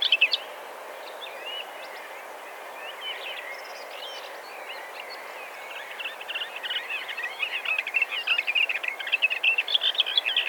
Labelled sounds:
Booted Warbler (Iduna caligata)
- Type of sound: song